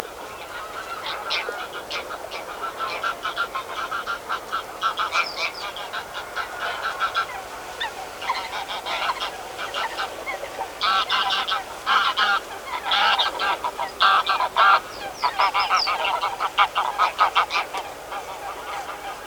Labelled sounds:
Greylag Goose (Anser anser)
- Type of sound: call
- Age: adult
- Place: Wetteraukreis (near Reichelsheim (Wetterau)), Darmstadt, Hessen, Germany
- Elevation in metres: 120
- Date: 2021-03-24 11:00